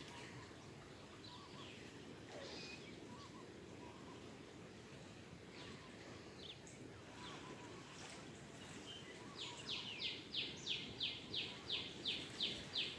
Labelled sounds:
Broad-billed Flycatcher (Myiagra ruficollis)